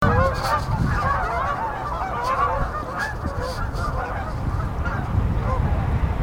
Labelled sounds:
Canada Goose (Branta canadensis)
- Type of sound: flight call
- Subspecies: parvipes
- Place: Estes Park, Larimer County, Colorado, United States
- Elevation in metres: 2300
- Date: 2016-01-31 14:45
- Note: Group of 160 geese flying low overhead prior to landing in lake. Recording amplified 4x in WavePad Sound Editor